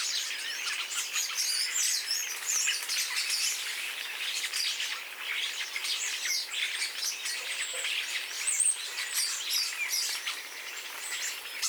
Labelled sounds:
Common Starling (Sturnus vulgaris)